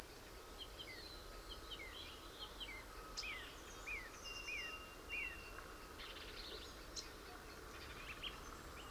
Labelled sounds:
Cetti's Warbler (Cettia cetti)
- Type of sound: call, Farm machines
- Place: Coddstown, Wexford, County Wexford, Ireland
- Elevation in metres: 0
- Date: 2024-01-12 07:30